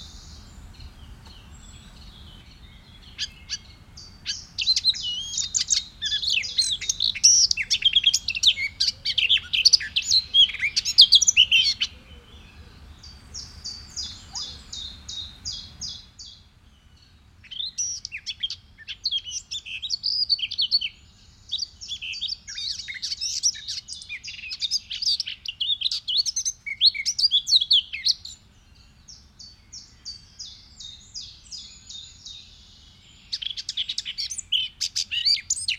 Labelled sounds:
Eurasian Blackcap (Sylvia atricapilla)
- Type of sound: song